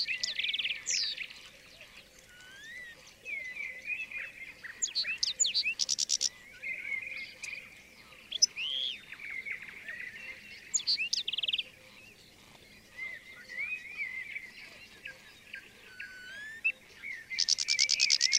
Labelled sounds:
Whinchat (Saxicola rubetra)